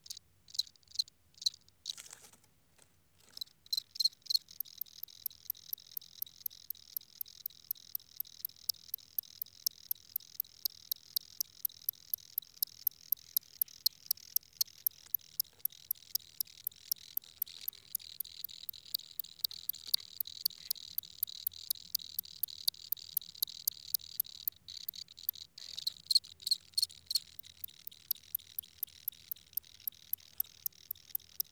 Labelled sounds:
Field Cricket (Gryllus campestris)
- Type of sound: courtship song